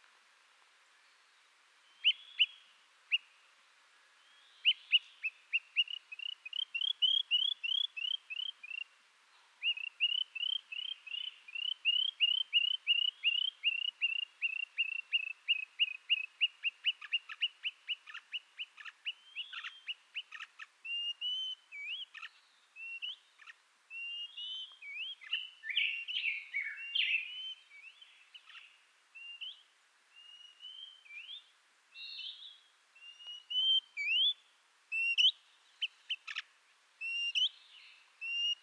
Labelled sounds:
Greater Pewee (Contopus pertinax)